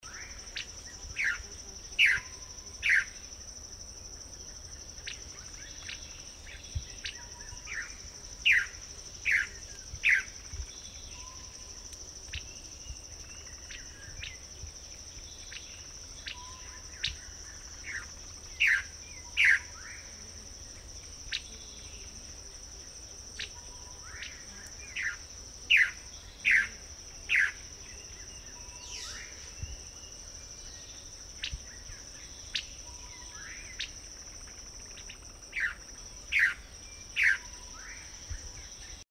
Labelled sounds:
Pale-olive Greenbul (Phyllastrephus fulviventris)
- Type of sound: alarm call
- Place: Santa Ambuleia, Angola
- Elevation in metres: 130
- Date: 2019-11-16 16:00